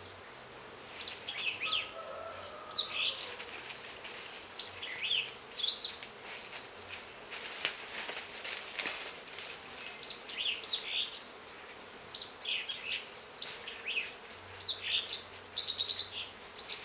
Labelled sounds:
Yellow-throated Euphonia (Euphonia hirundinacea)
- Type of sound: song
- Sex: male
- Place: Puente Seco, Coatepec, Veracruz, Mexico
- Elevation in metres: 1200
- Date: 2019-02-06 10:00
- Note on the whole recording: Macho cantando en el dosel del bosque. Manchones de bosque con cafetos y cultivo de caña. Grabación con el telefono celular. Audio amplificado y filtro HP